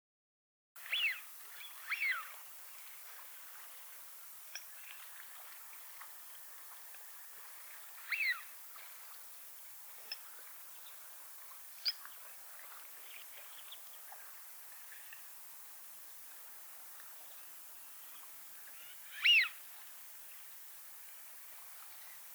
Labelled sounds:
Eurasian Wigeon (Mareca penelope)
- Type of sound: call
- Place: Lechstau vor Landsberg am Lech, Oberbayern, Bayern, Germany
- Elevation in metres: 600
- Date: 2020-02-07 16:32